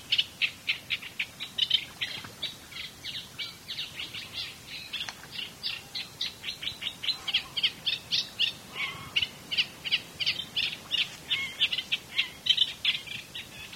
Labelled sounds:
Eurasian Reed Warbler (Acrocephalus scirpaceus)
- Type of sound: birds